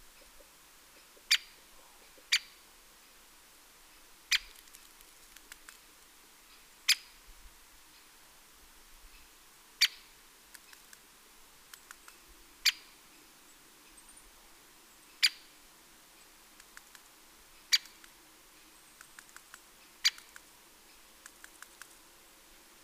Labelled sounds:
Great Spotted Woodpecker (Dendrocopos major)